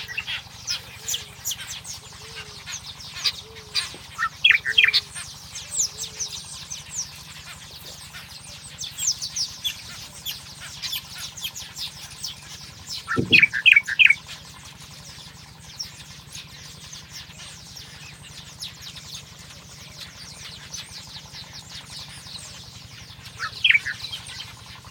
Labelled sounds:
Lesser Swamp Warbler (Acrocephalus gracilirostris)